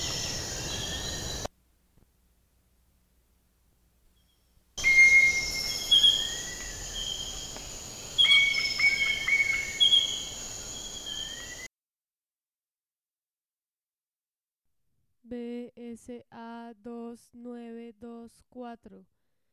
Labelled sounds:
Ringed Woodpecker (Celeus torquatus)
- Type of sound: song